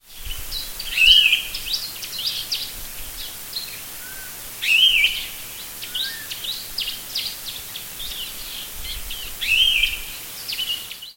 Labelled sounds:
Javan Cuckooshrike (Coracina javensis)
- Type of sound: song?
- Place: Baluran National Park, Java, Indonesia
- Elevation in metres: 20
- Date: 2009-09-11 10:00